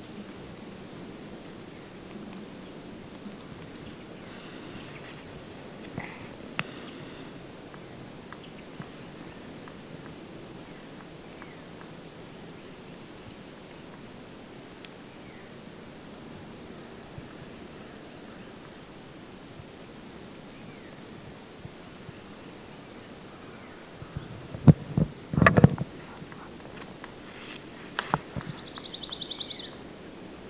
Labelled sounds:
Pine Warbler (Setophaga pinus)
- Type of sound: song